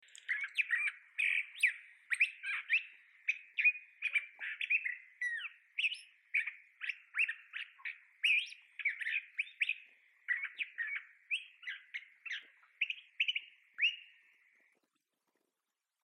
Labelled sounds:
Curve-billed Thrasher (Toxostoma curvirostre)
- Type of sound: song
- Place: White Rock, Los Alamos County, New Mexico, United States
- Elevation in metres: 1900
- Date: 2015-04-09 17:00
- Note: This recording was extracted from a video taken with a Canon 7D Mk II DSLR using the internal microphone. The audio was processed using Adobe Audition's Adaptive Noise Removal filter and an FFT filter to remove wind noise below 1 kHz. The bird was stationary at the top of a juniper singing once every minute or so for about 15-20 seconds